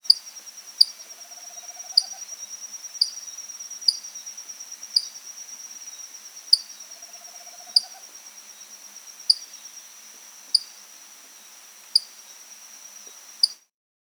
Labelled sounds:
Scissor-tailed Nightjar (Hydropsalis torquata)
- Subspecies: torquata
- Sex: male
- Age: adult
- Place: Poções, State of Bahia, Brazil
- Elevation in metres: 850
- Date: 2022-09-23 07:02